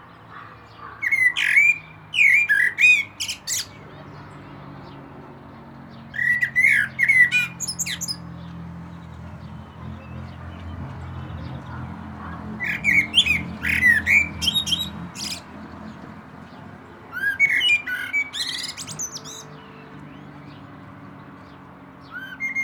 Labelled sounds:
Common Blackbird (Turdus merula)
- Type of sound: song